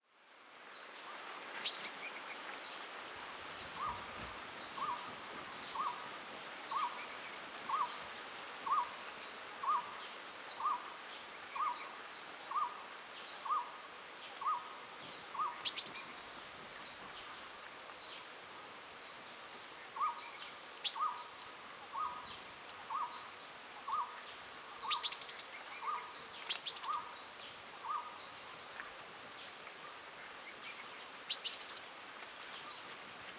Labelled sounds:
Mrs. Gould's Sunbird (Aethopyga gouldiae)
- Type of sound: call
- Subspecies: dabryii
- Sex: male
- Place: Sun Ju Viewpoint, Doi Lang, Thailand
- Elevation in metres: 2100
- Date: 2019-02-20 10:43